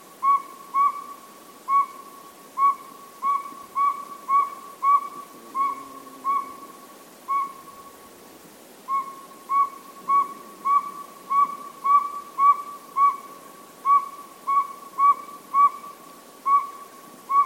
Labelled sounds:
Northern Saw-whet Owl (Aegolius acadicus)